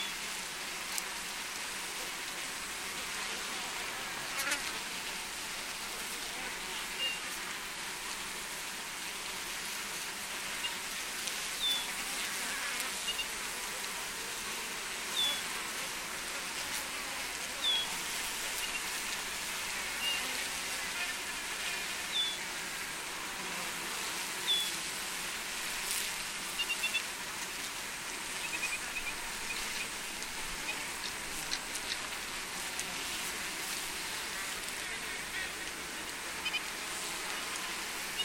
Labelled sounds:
Corsican Finch (Carduelis corsicana)
- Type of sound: call